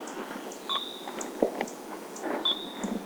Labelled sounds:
Anna's Hummingbird (Calypte anna)
- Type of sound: call
- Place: Montana de Oro State Park, CA, United States
- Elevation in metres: 20
- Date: 2014-12-20 09:00
- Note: A few mysteries for the Christmas Bird Count, recorded in chapparel, riparian habitat near ocean, central California coast. (Sennheiser ME66 shotgun mic, Marantz PMD 661)